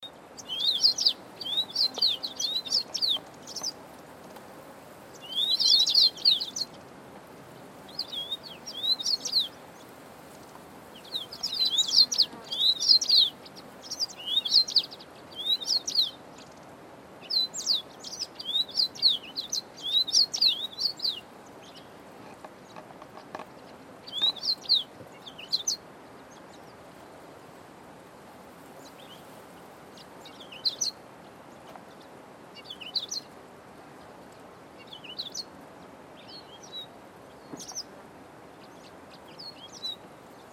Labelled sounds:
Yellow-fronted Canary (Crithagra mozambica)
- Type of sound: song
- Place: Grahamstown, Western District, Eastern Cape, South Africa
- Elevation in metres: 420
- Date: 2017-06-03 15:00
- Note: A small flock seen singing from a dead tree near long grass where they were eating grass seeds